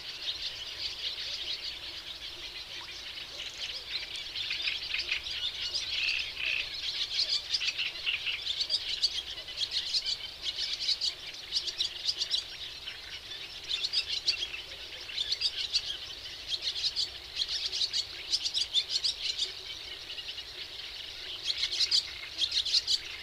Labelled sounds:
Barn Swallow (Hirundo rustica)
- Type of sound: song